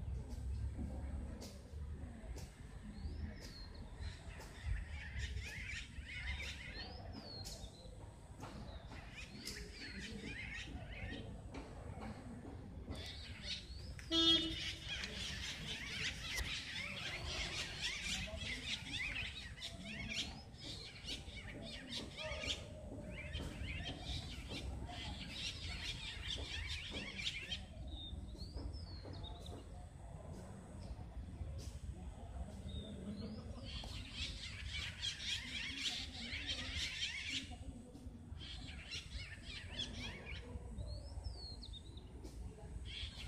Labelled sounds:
Large Cuckooshrike (Coracina macei)
- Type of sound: call
- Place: Guwahati, Kamrup, Assam, India
- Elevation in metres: 50
- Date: 2018-05-20 14:00